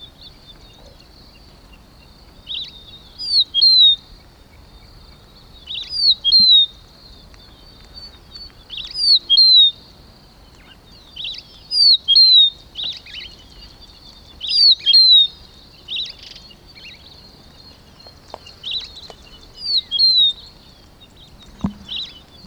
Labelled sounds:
Rufous-naped Lark (Mirafra africana)
- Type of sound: song